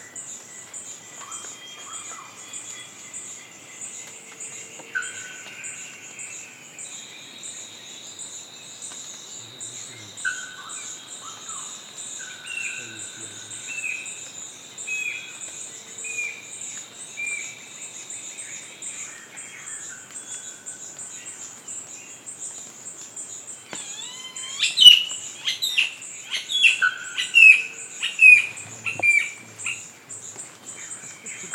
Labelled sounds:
White-throated Woodcreeper (Xiphocolaptes albicollis)
- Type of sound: song